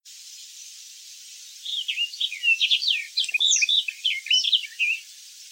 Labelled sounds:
Barred Warbler (Curruca nisoria)
- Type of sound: song
- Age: adult
- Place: Sredanci, Općina Donji Andrijevci, Brodsko-posavska županija, Croatia
- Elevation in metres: 80
- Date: 2021-06-07 12:00